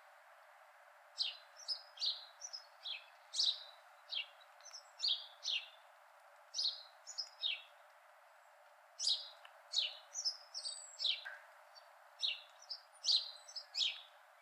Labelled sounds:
Eurasian Tree Sparrow (Passer montanus)